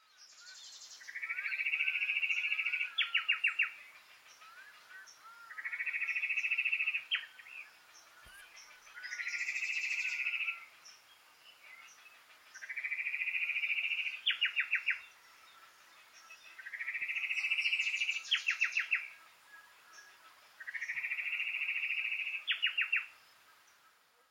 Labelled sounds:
Grey-capped Warbler (Eminia lepida)
- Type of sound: song
- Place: Maruri, Nairobi, Kenya
- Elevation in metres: 1600
- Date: 2015-12-07 07:30